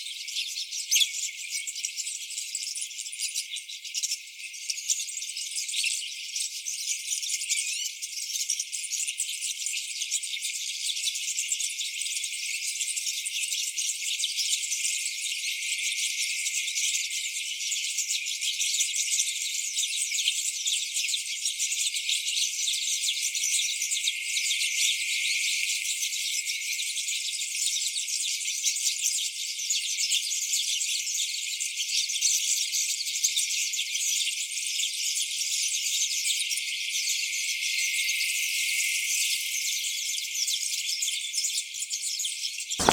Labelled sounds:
Rosy Starling (Pastor roseus)